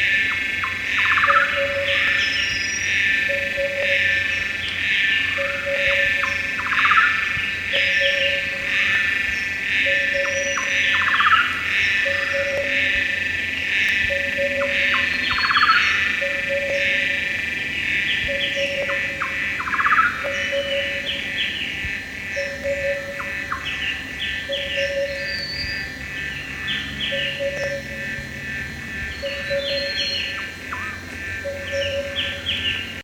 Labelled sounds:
Sunda Cuckoo (Cuculus lepidus)
- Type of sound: song